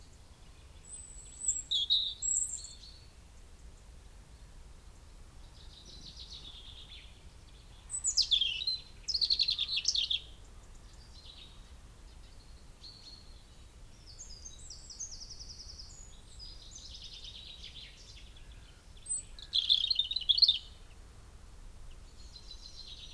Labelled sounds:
European Robin (Erithacus rubecula)
- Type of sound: song
- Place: Ryedale District (near West Lutton), North Yorkshire, England, United Kingdom
- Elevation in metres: 100
- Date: 2015-02-14 07:42